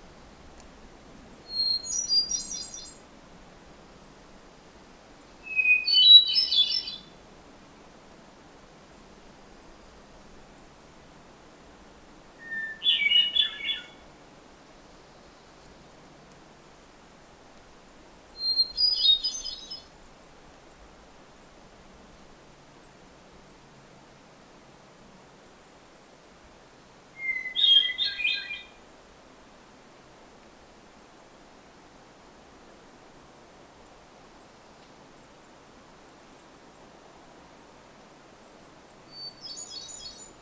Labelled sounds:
Hermit Thrush (Catharus guttatus)
- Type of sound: song